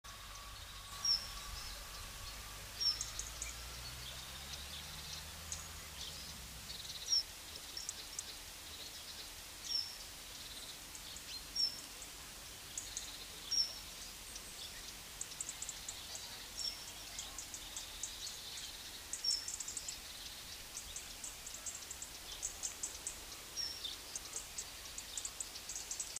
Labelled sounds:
Dunnock (Prunella modularis)
- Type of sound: call
- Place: lora del río, sevilla, andalucía, Spain
- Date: 2015-12-05